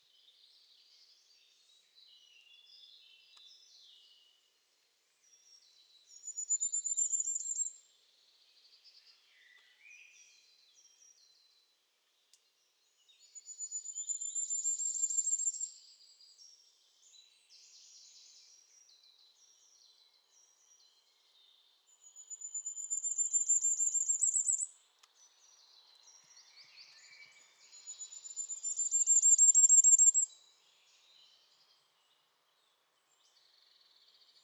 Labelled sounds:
Common Firecrest (Regulus ignicapilla)
- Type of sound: song